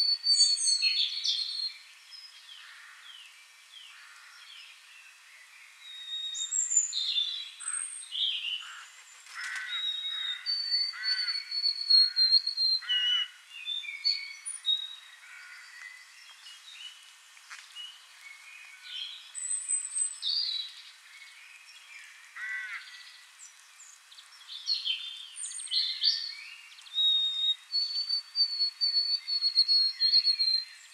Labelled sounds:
White-throated Sparrow (Zonotrichia albicollis)
- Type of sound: song